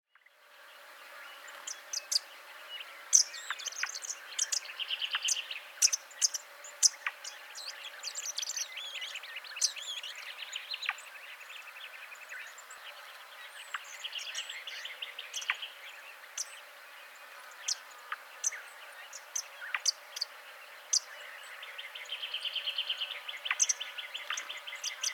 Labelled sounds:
Purple-backed Fairywren (Malurus assimilis)
- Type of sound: call, song
- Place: White Cliffs, Central Darling Shire Council, New South Wales, Australia
- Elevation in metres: 160
- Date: 2020-08-24 16:30